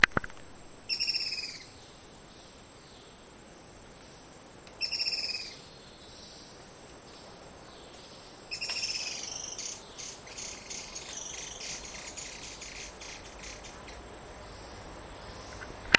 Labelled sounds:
White-browed Piculet (Sasia ochracea)
- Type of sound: song
- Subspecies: reichenowi
- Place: Huai Mae Priang, Kaeng Krachan District, Phetchaburi, Thailand
- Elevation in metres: 950
- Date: 2014-01-09 08:30
- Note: Quite territorial, possibly nesting nearby